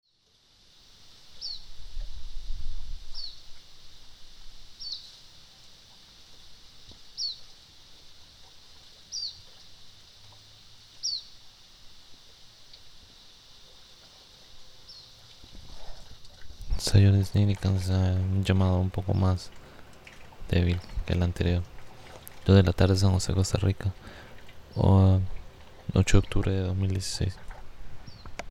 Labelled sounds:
Black Phoebe (Sayornis nigricans)
- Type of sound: call
- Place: Sabanilla, Montes de Oca, Provincia de San José, Costa Rica
- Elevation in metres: 1300
- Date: 2016-10-08 14:00